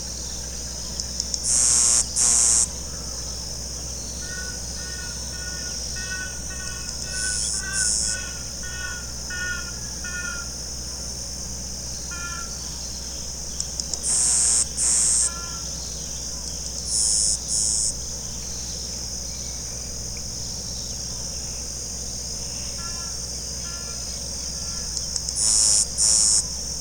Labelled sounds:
Yellow-browed Sparrow (Ammodramus aurifrons)
- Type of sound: song